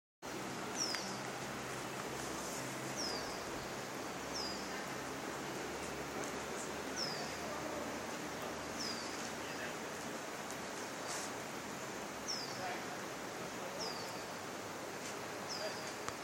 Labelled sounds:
Wallcreeper (Tichodroma muraria)
- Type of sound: begging call?
- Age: juvenile
- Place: Borino, Borino, Smoljan, Bulgaria
- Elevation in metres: 900
- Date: 2013-07-13 11:00
- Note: Probably begging call as it was a young bird that was still being fed by its parents. Recorded with my phone, there have been made no modifications at all